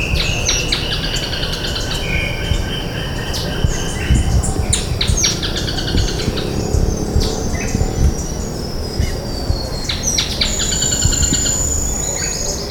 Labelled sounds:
Canebrake Groundcreeper (Clibanornis dendrocolaptoides)
- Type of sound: song